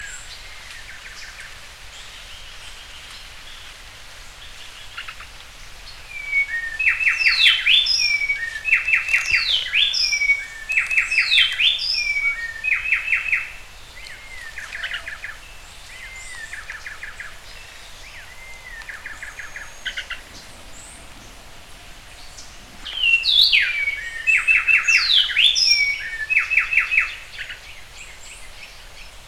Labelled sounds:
Coraya Wren (Pheugopedius coraya)
- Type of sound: song
- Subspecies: griseipectus
- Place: Archidona area, Napo, Ecuador
- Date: 2006-02-19 14:00
- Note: ID certainty 100%. (Archiv. tape 193 side B track 13 seq. B)